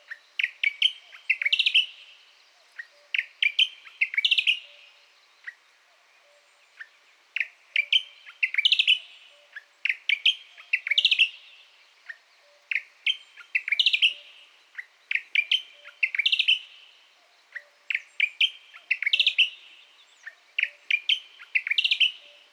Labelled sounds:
Gray's Grasshopper Warbler (Helopsaltes fasciolatus)
- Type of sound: song